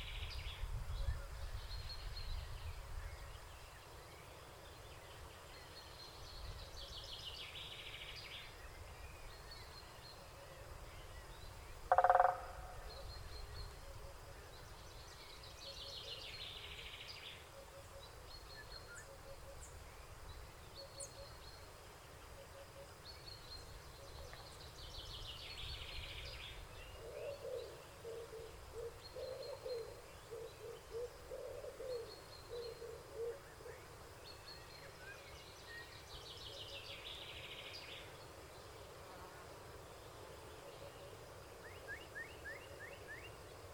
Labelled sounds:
Great Spotted Woodpecker (Dendrocopos major)
- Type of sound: drumming